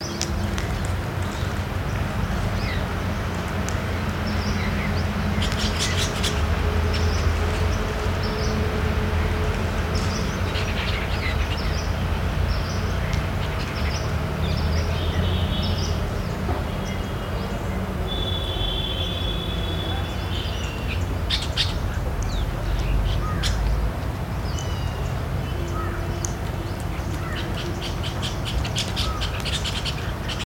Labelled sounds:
Chestnut-tailed Starling (Sturnia malabarica)
- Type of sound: call, song
- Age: adult
- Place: Railway Station (near Jabalpur), Jabalpur, Madhya Pradesh, India
- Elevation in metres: 420
- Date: 2020-02-05 07:30